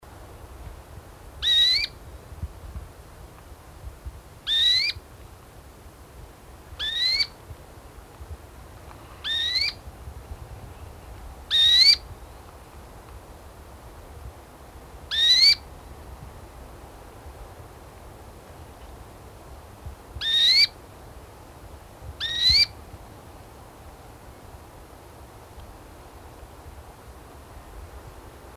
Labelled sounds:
Rufous Spinetail (Synallaxis unirufa)
- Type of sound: song
- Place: Zamora-Chinchipe: Reserva Tapichalaca, Ecuador
- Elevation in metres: 2500
- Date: 2005-08-31 11:15